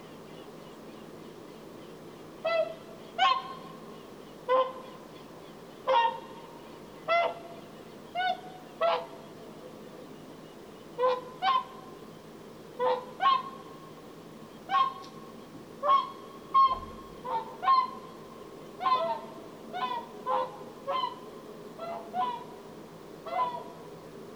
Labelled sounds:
Whooper Swan (Cygnus cygnus)
- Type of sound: nocturnal flight call